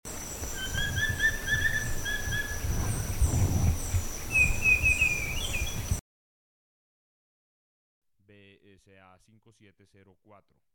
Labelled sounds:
Wing-barred Piprites (Piprites chloris)
- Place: PNN Chiribiquete, cunaré- Amú, Colombia
- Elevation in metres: 350
- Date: 2001-01-02